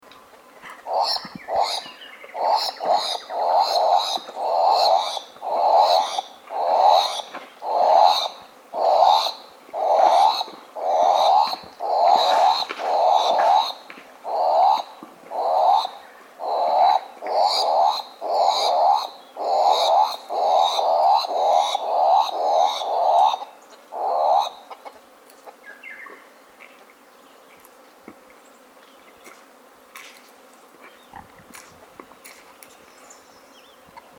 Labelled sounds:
White-cheeked Turaco (Menelikornis leucotis)
- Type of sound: call
- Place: Harenna Forest, Bale Mnts, Ethiopia
- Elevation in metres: 2400
- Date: 2015-12-16